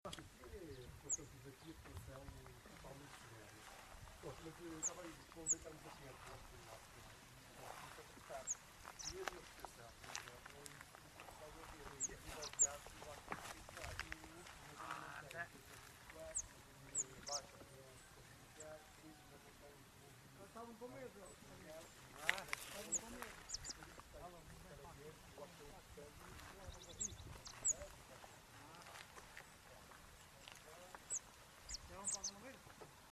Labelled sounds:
Rock Bunting (Emberiza cia)
- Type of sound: call
- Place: Parque Natural do Alvão, Vila Real, Vila Real, Portugal
- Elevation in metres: 1100
- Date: 2017-07-22 08:35